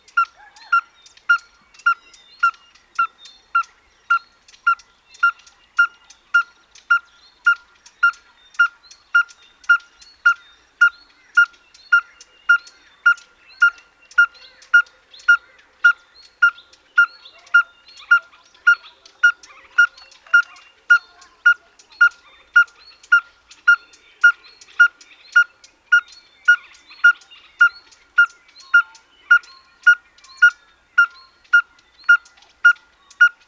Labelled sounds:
Red-fronted Tinkerbird (Pogoniulus pusillus)
- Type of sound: song